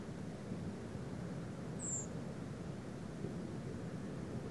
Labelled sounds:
Redwing (Turdus iliacus)
- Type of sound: nocturnal flight call
- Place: Barleycove, County Cork, Ireland
- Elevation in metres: 0
- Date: 2022-11-17 23:00